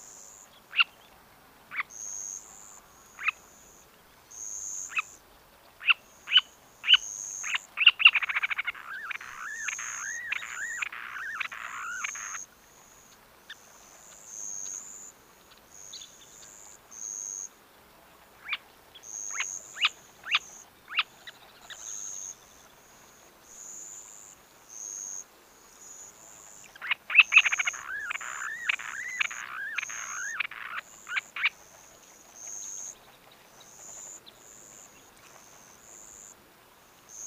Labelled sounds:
Semipalmated Plover (Charadrius semipalmatus)
- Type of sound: call